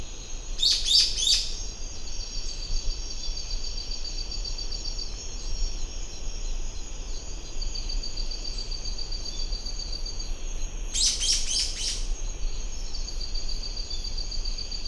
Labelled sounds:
Black-billed Scythebill (Campylorhamphus falcularius)
- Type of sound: call
- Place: Macarani, Bahia, Brazil
- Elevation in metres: 320
- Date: 2016-09-21 17:30